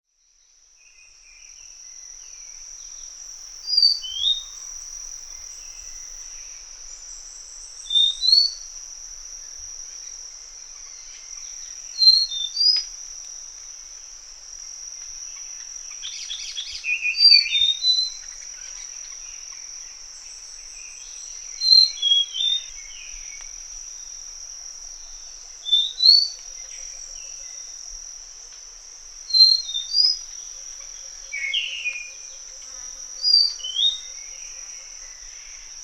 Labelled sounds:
Furtive Flycatcher (Ficedula disposita)
- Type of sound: song
- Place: Hamut, Baliuag, Sierra Madre Mountains, Luzon, Philippines
- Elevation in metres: 800